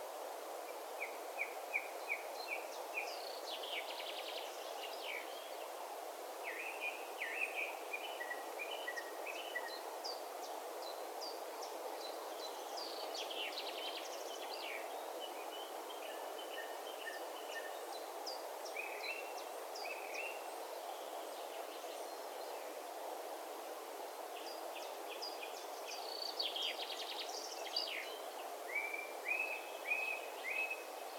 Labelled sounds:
Song Thrush (Turdus philomelos)
- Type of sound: song